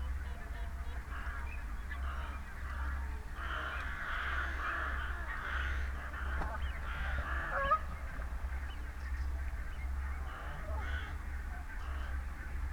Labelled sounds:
Rook (Corvus frugilegus)